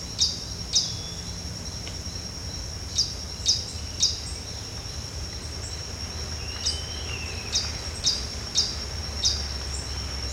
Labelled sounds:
Sparkling Violetear (Colibri coruscans)
- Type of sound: call